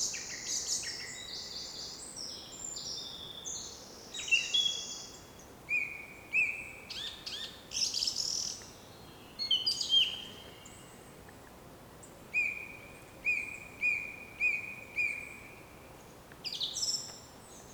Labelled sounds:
Song Thrush (Turdus philomelos)
- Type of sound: song